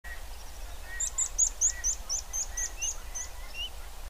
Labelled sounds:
Meadow Pipit (Anthus pratensis)
- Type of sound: flight call
- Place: espartinas, sevilla, andalucía, Spain
- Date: 2017-01-13
- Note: Grabado en una finca de olivar avandonada cerca de otra que sí está explotándose